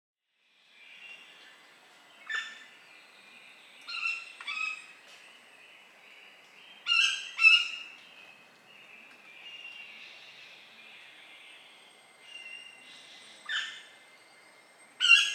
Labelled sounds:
Greater Yellownape (Chrysophlegma flavinucha)
- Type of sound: call, song
- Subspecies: wrayi
- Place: Fraser's Hill, Pahang, Malaysia
- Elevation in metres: 1200
- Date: 2019-09-12 08:30